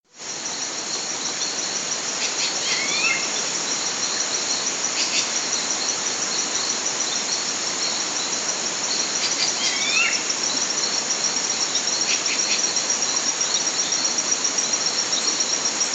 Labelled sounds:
Spectacled Thrush (Turdus nudigenis)
- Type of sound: call
- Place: Santa María, Boyacá, Colombia
- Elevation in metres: 800
- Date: 2016-05-13 18:00